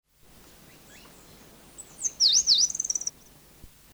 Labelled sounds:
Bay-crowned Brushfinch (Atlapetes seebohmi)
- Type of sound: song
- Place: Utuana, Canton Calvas, Loja, Ecuador
- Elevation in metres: 2500
- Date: 1998-04-24